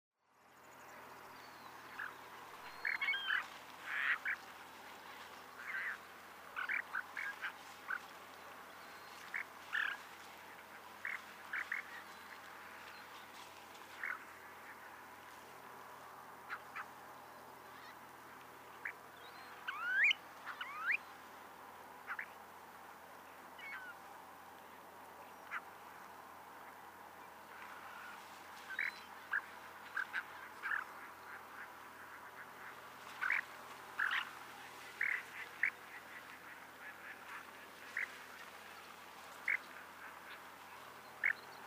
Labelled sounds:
Snowy Plover (Charadrius nivosus)
- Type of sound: call
- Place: Poe Road, Salton Sea, Imperial County, California, United States
- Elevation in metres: -70
- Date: 2015-04-28 10:35